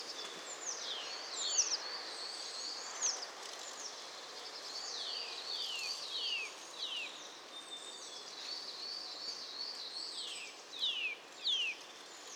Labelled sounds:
Eurasian Nuthatch (Sitta europaea)
- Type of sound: "tsui" song, reminding Willow Tit, song
- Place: Ville-d'Avray, Hauts-de-Seine, Île-de-France, France
- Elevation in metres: 130
- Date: 2020-03-21 06:30